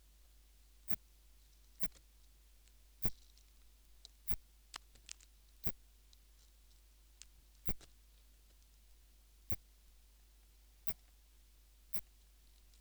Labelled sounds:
Sickle-bearing Bush-cricket (Phaneroptera falcata)